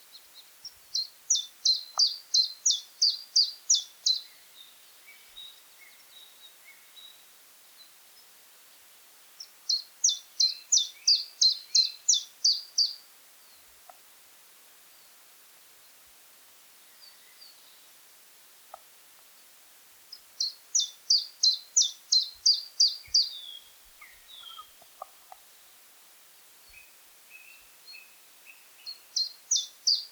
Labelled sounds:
Common Chiffchaff (Phylloscopus collybita)
- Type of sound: call